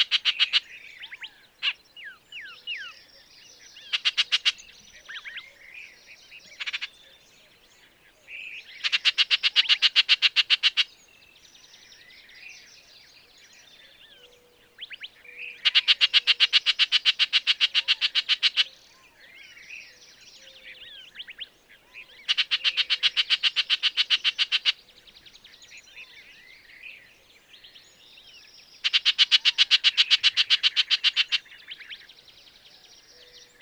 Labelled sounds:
Bullock's Oriole (Icterus bullockii)